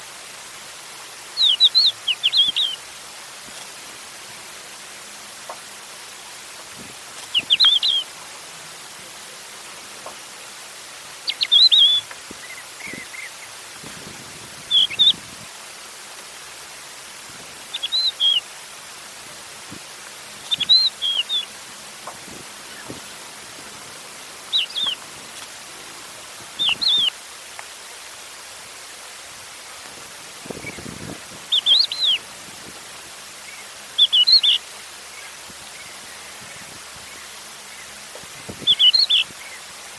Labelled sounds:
Maghreb Lark (Galerida macrorhyncha)
- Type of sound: song
- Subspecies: macrorhyncha
- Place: near Rissani, Morocco
- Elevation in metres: 400
- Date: 2011-03-21
- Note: song of a perched bird